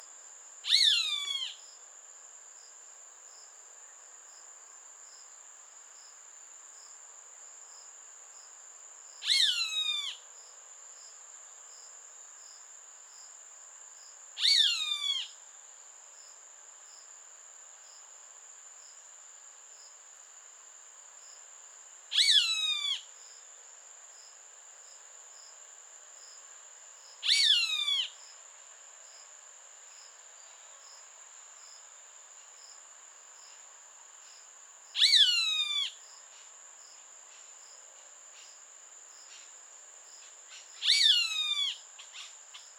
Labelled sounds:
Roadside Hawk (Rupornis magnirostris)
- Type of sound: song
- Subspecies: conspectus
- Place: Puerto Ceiba, Paraíso, Tabasco, Mexico
- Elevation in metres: 0
- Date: 2023-06-17 06:02